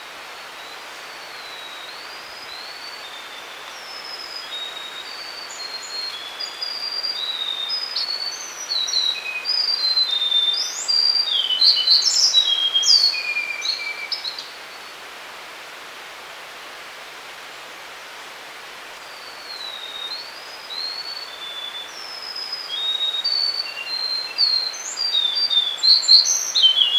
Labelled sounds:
White-browed Shortwing (Brachypteryx montana)
- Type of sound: song
- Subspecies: erythrogyna
- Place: Mount Kinabalu, Mempening Trail, Sabah, Borneo, Malaysia
- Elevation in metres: 1700
- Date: 1982-11-04 09:00
- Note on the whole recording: One male in dense undergrowth near forest stream